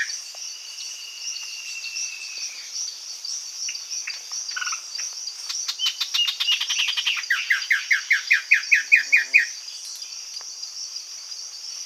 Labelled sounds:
Chattering Gnatwren (Ramphocaenus sticturus)